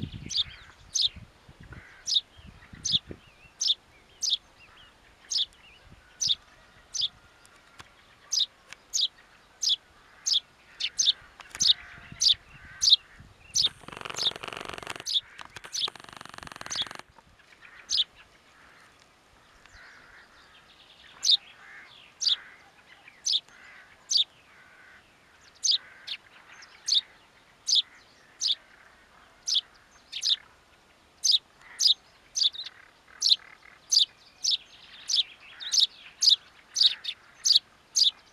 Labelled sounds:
Eurasian Tree Sparrow (Passer montanus)
- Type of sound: song